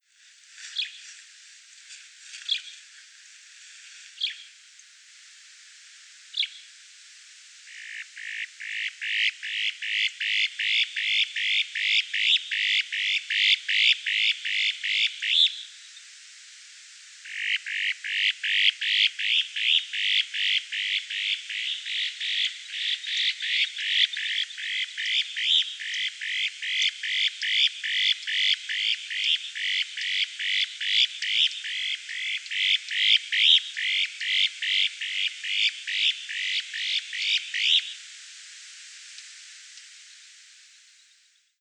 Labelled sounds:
Rufous-banded Miner (Geositta rufipennis)
- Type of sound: begging call, call, duet, song, duet dueto
- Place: Minas de Paramillos, Villavicencio, Mendoza, Argentina
- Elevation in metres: 2800
- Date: 2018-10-15 08:30